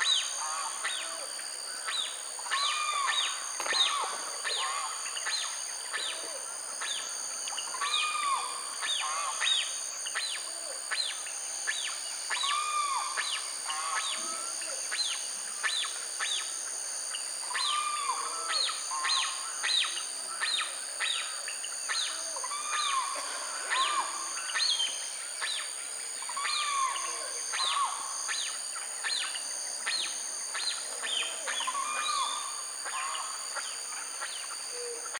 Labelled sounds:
Red-throated Piping Guan (Pipile cujubi)
- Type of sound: call